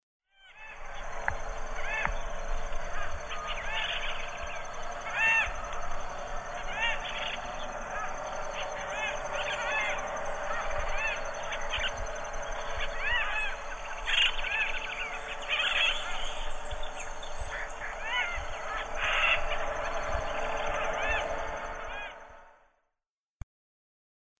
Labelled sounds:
Blue-headed Macaw (Primolius couloni)
- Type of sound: call
- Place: Xapuri, Acre, Brazil
- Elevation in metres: 220
- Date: 2013-06-22 07:00